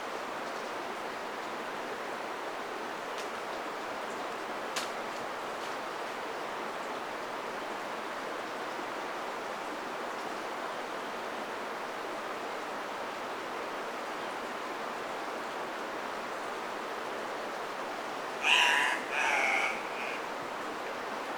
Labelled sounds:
Andean Cock-of-the-rock (Rupicola peruvianus)
- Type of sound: song